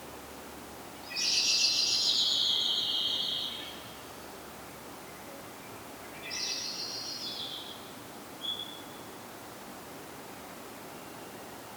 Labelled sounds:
Common Blackbird (Turdus merula)
- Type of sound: song